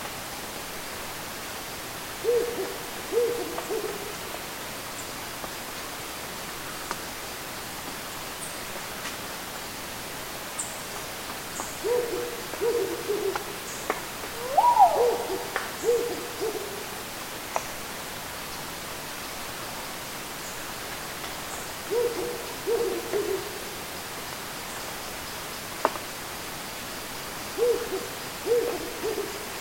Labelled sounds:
African Wood Owl (Strix woodfordii)
- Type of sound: call